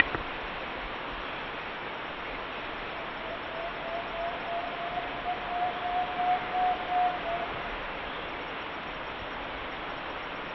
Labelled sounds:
Plain-backed Antpitta (Grallaria haplonota)
- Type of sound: song
- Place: Wild Sumaco, Napo, Ecuador
- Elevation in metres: 1500
- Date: 2021-09-13 16:30